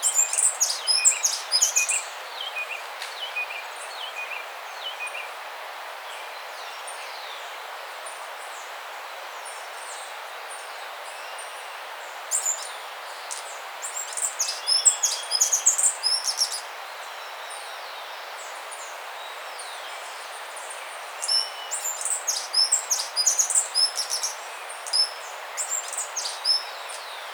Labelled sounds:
Andean Emerald (Uranomitra franciae)
- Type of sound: song